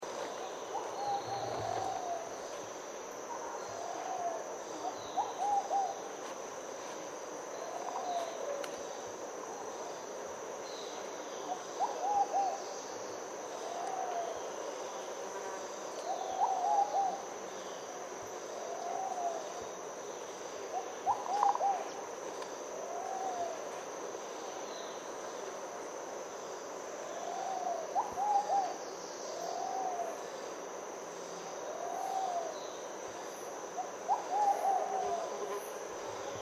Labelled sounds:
Ruddy Pigeon (Patagioenas subvinacea)
- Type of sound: song
- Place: Piedra del Amor, Huila, Colombia
- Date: 2021-11-15 09:00